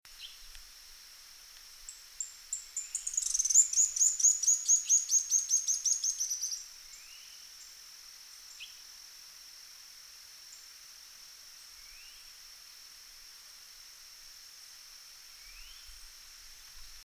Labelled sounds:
Olive Spinetail (Cranioleuca obsoleta)
- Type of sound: song
- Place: ADAMI, Parque Nacional das Araucárias, Ponte Serrada, Santa Catarina, Brazil
- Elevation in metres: 1115
- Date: 2009-05-24